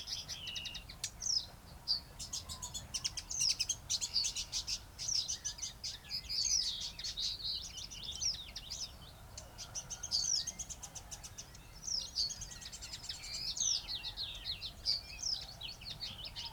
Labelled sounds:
Western Yellow Wagtail (Motacilla flava)